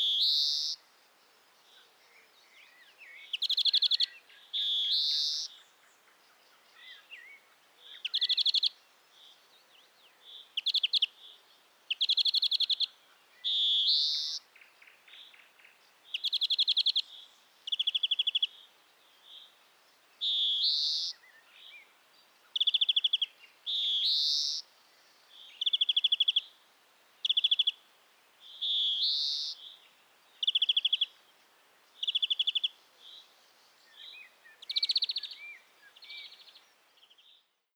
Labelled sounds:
European Greenfinch (Chloris chloris)
- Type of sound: song